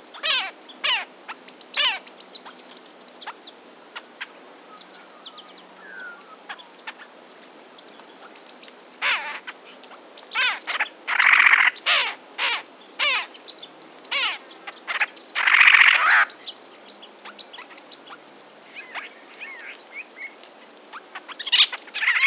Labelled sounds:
White-browed Babbler (Pomatostomus superciliosus)
- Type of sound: call